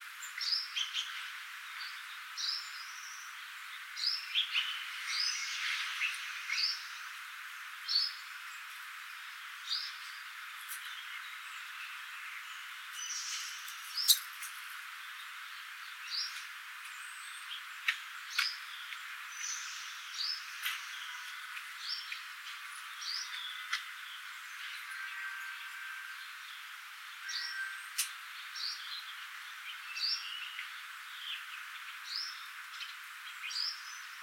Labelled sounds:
House Sparrow (Passer domesticus)
- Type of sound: call
- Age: juvenile
- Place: Augsburg, Vogelmauer 13, Germany
- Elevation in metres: 480
- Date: 2015-03-24
- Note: at my home - in back-yard ...most probably these -quite sharp- calls are : juvenile